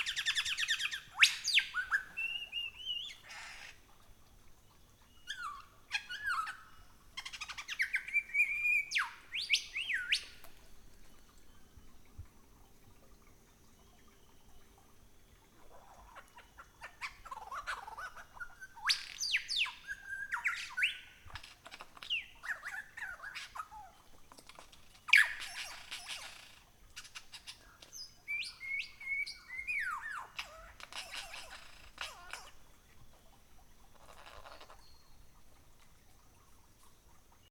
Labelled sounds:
Superb Lyrebird (Menura novaehollandiae)